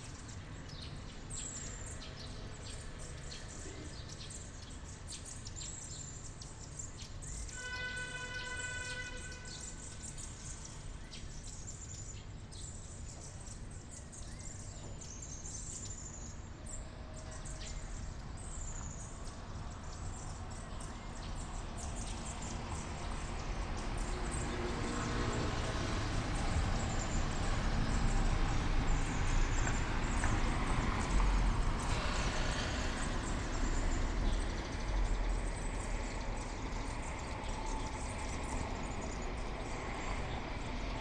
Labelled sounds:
Black-throated Bushtit (Aegithalos concinnus)
- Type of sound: call